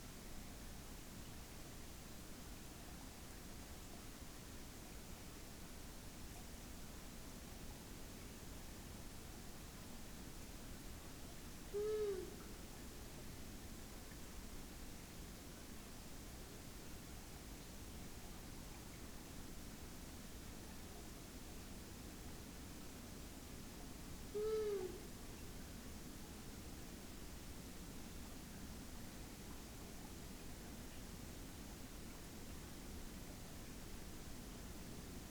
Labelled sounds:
Long-eared Owl (Asio otus)
- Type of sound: song